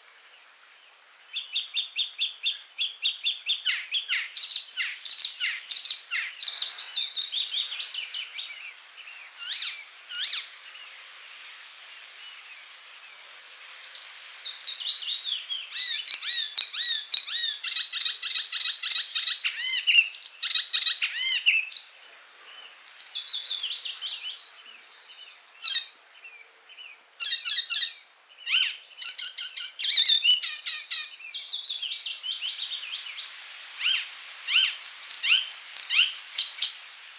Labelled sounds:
Icterine Warbler (Hippolais icterina)